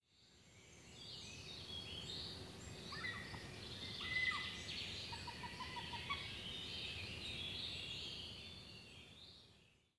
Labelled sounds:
Northern Goshawk (Accipiter gentilis)
- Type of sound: call, chattering call, wailing call
- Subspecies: gentilis
- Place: Naturpark Stromberg-Heuchelberg, Baden-Württemberg, Germany
- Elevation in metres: 400
- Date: 2020-05-17 08:28